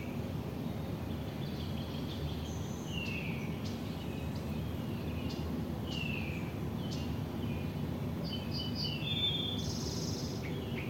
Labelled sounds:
Song Sparrow (Melospiza melodia)
- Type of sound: song